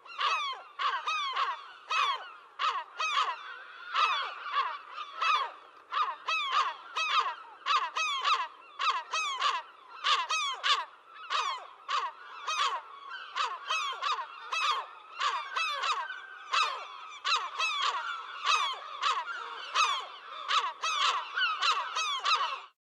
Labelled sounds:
European Herring Gull (Larus argentatus)
- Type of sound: call